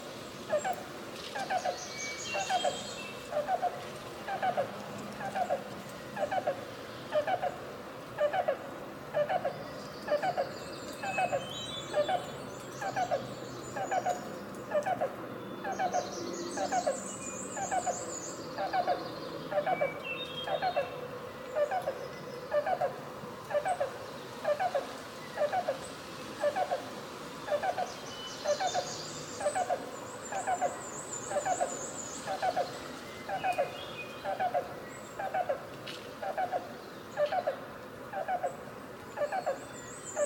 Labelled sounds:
Black-billed Cuckoo (Coccyzus erythropthalmus)
- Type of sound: call
- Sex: male
- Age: adult
- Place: Temple, Hillsborough County, New Hampshire, United States
- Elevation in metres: 600
- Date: 2021-07-16 09:30